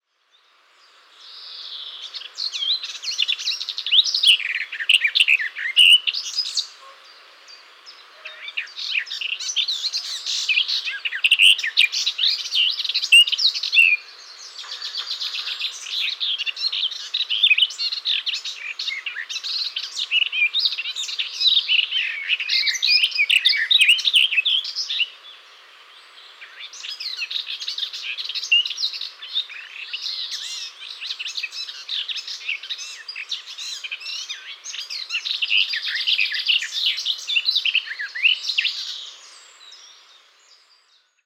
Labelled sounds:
Garden Warbler (Sylvia borin)
- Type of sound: song
- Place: Arrondissement de la Flèche (near Vaas), Sarthe, Pays de la Loire, France
- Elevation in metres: 40
- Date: 2021-06-11 09:30